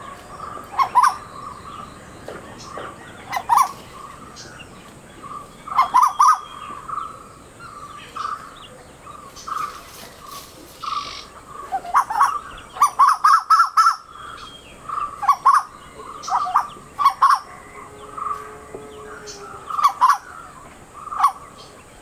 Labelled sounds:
Asian Koel (Eudynamys scolopaceus)
- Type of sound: song
- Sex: male
- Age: adult
- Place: Kattampally, India
- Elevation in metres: 0
- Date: 2022-01-22 09:00
- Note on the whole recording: Two male individuals were perched on the thick undergrowth of a bush near the edge of the waterbody. One (or both?) Of them were actively calling for a long time. Noise from the nearby construction site and vehicular noise got incorporated into the recording